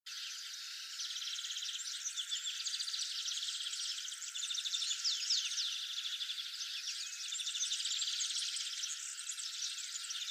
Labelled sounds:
European Serin (Serinus serinus)
- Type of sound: song
- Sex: male
- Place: corredor del guadaíra, sevilla, andalucía, Spain
- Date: 2015-03-07
- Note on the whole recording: European serin songscape. Two male singing, one near and another distant. Chorus of another birds, principally european greenfinch males. Machos de verdecillo cantando en el coro del alba, uno más cercano y el otro distante. Especies de fondo indicadas arriba, pero lo que más se oyen son machos de verderón común. Vivero de plantas autóptonas